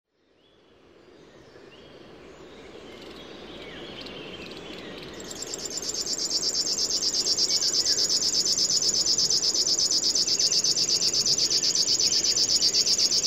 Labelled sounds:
River Warbler (Locustella fluviatilis)
- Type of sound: song
- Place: Inárcs, Dabasi, Pest County, Hungary
- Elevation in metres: 100
- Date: 2015-05-20 17:15
- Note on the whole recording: Bird singing from low in a bush at the edge of riparian (alder) forest. Warm and humid weather with a thunderstorm coming up. Bird kept singing very low in vegetation for most of the time. Two more singing river warblers were audible from this location, one about 100m north east and another about 150 m south east of this individual. Thanks to Szabolcs Kókay for taking me along!